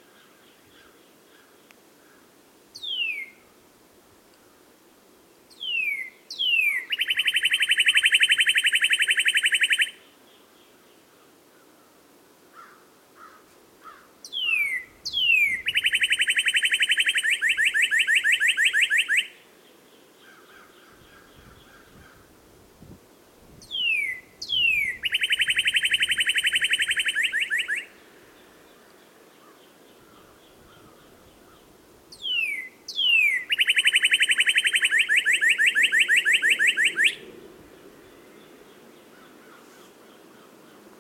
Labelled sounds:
Northern Cardinal (Cardinalis cardinalis)
- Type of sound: song